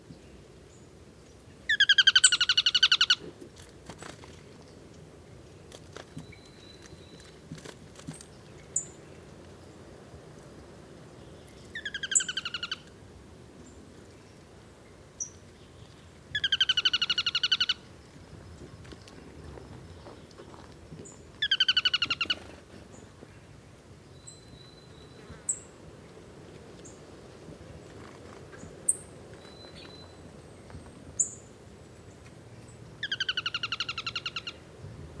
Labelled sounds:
Black-bellied Antwren (Formicivora melanogaster)
- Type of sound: song
- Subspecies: bahiae
- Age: adult
- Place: Damião, Paraíba, Brazil
- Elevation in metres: 600
- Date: 2022-10-29 08:00